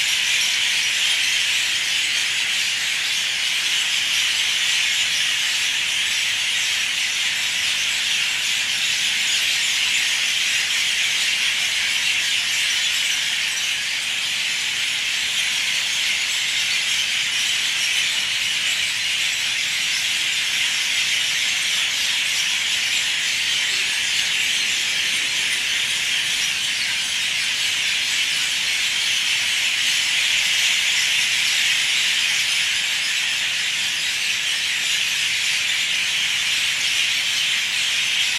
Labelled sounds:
Common Myna (Acridotheres tristis)
- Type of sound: call